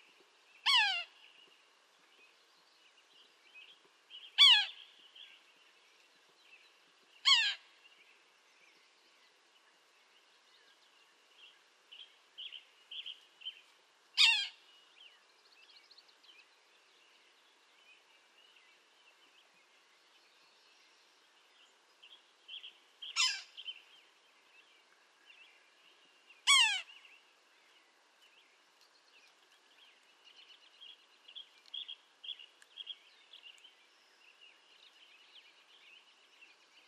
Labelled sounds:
Red-naped Sapsucker (Sphyrapicus nuchalis)
- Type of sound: call